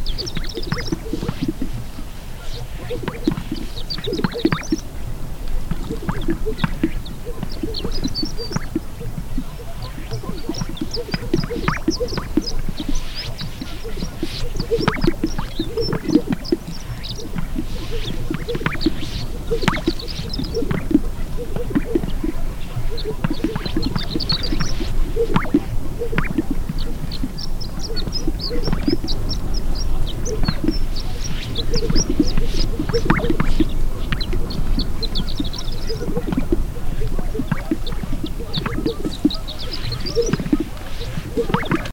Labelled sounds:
Sage Grouse (Centrocercus urophasianus)
- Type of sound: song